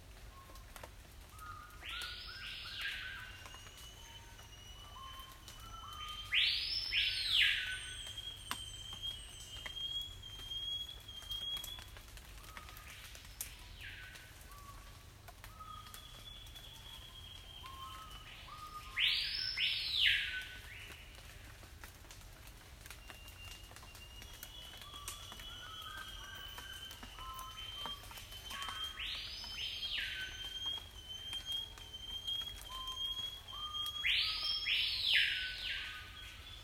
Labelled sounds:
Banded Antbird (Dichrozona cincta)
- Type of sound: song